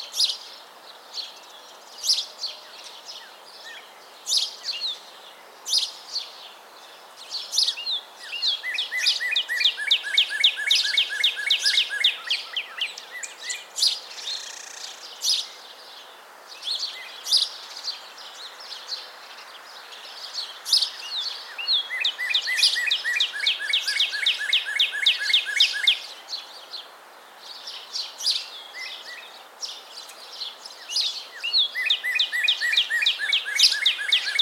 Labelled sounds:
Northern Cardinal (Cardinalis cardinalis)
- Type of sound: song